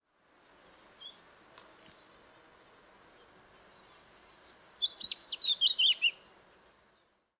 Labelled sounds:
Willow Warbler (Phylloscopus trochilus)
- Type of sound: subsong
- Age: juvenile
- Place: Umeå, Umeå Municipality, Västerbottens län, Sweden
- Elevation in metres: 10
- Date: 2020-08-08 07:00